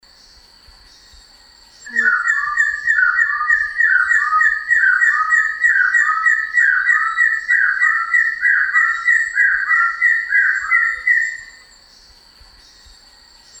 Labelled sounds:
Hainan Partridge (Arborophila ardens)
- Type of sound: call, song
- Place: Jianfengling Nature Reserve, Hainan Island, China
- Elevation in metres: 980
- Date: 2011-05-09 06:26